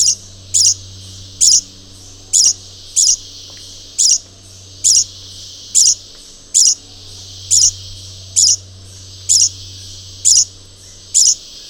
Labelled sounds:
Long-billed Hermit (Phaethornis longirostris)
- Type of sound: song